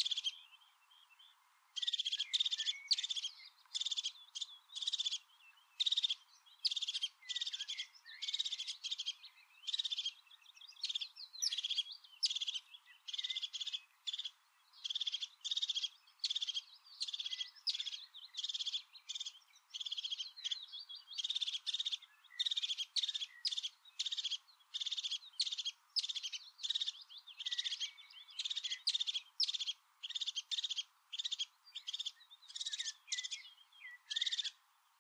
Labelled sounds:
European Crested Tit (Lophophanes cristatus)
- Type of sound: song